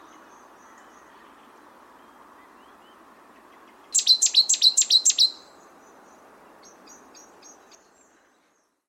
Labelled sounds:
Cetti's Warbler (Cettia cetti)
- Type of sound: song
- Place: Estuário do Âncora, Caminha, Viana do Castelo, Portugal
- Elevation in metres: 0
- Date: 2022-02-28 18:52